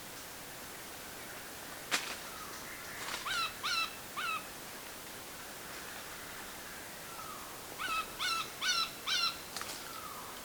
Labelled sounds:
Shelley's Greenbul (Arizelocichla masukuensis)
- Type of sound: call